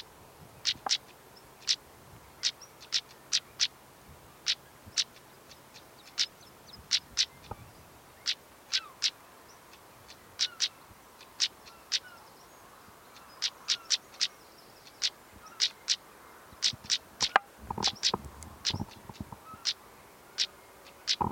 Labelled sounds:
European Stonechat (Saxicola rubicola)
- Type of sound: alarm call